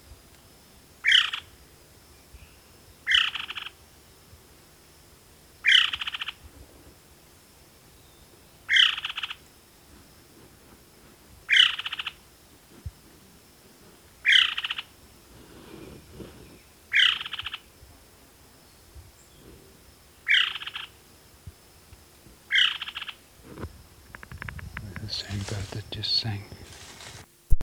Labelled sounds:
Masked Trogon (Trogon personatus)
- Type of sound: call